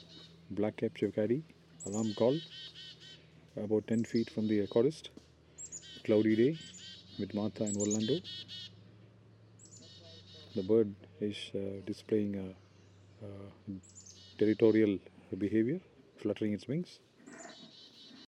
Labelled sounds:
Black-capped Chickadee (Poecile atricapillus)